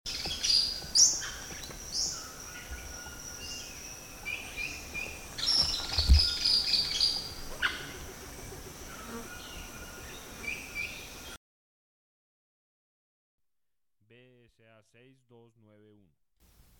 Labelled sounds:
Sulphury Flycatcher (Tyrannopsis sulphurea)